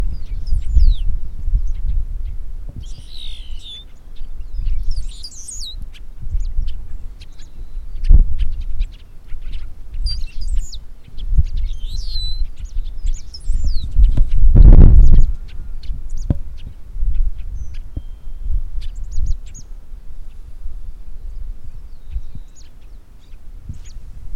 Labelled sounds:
Saffron-cowled Blackbird (Xanthopsar flavus)
- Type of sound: call, song
- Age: adult, juvenile
- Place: Perdices, Gualeguaychú, Entre Ríos, Argentina
- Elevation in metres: 20
- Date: 2021-12-18 07:30